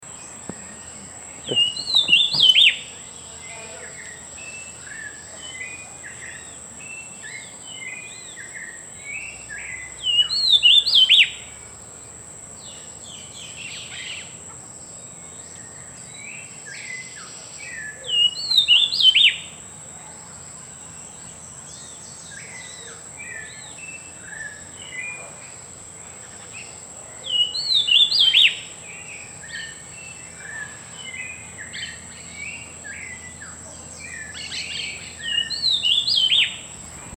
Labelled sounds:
Spot-breasted Wren (Pheugopedius maculipectus)
- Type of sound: song
- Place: Los Chiles, Provincia de Alajuela, Costa Rica
- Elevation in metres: 50
- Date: 2019-07-18 07:00